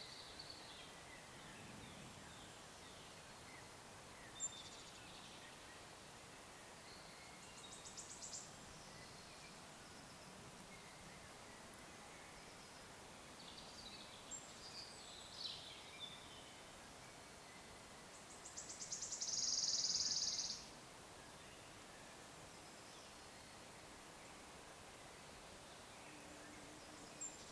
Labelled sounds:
Wood Warbler (Phylloscopus sibilatrix)
- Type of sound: song